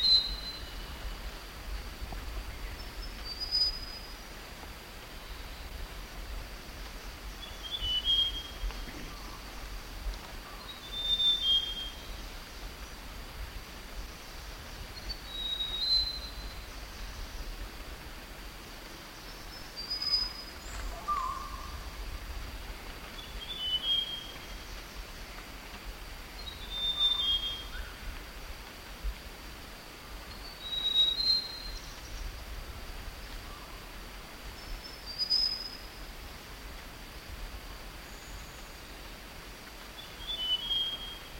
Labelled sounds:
Mountain Tailorbird (Phyllergates cucullatus)
- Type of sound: song